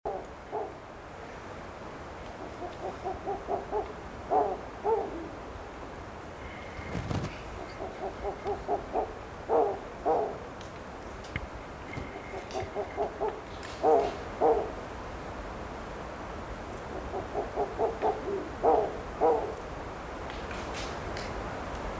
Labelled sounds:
Rufous-banded Owl (Strix albitarsis)
- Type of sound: song
- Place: Bosque Cachil, Peru
- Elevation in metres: 2500
- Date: 2010-07-07 05:45
- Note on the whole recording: In response to playback. song. Individual gives two HOO! notes ate end rather than only one